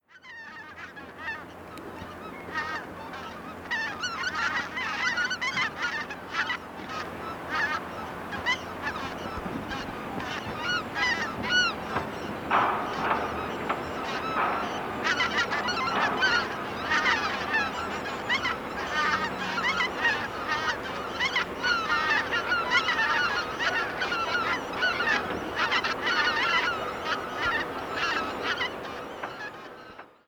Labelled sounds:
Greater White-fronted Goose (Anser albifrons)
- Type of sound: flight call
- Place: Municipiul Călărași, Județul Călărași, Romania
- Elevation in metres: 10
- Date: 2019-11-30 09:30